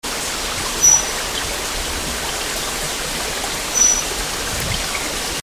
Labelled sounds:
Slaty-backed Forktail (Enicurus schistaceus)
- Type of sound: call
- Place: River crossing below Pangot, Uttarakhand, India
- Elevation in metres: 2200
- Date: 2011-03-02
- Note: Two birds along a stoney river bed